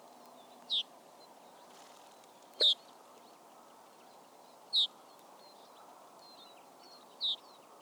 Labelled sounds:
Common Reed Bunting (Emberiza schoeniclus)
- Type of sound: call
- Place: Degernäs, Umeå, Västerbottens län, Sweden
- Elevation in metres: 10
- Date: 2018-09-02 07:30